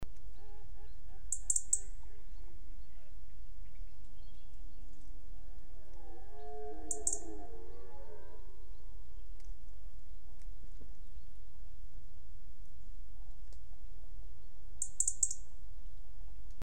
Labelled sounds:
European Robin (Erithacus rubecula)
- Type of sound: call
- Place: Akcja Siemianowka Bird Ringing Station (near Siemianowka), Podlaskie Voivodeship, Poland
- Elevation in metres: 150
- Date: 2021-09-27 05:00